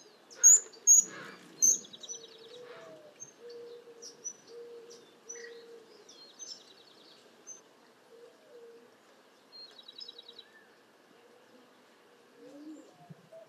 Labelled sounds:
Band-tailed Pigeon (Patagioenas fasciata)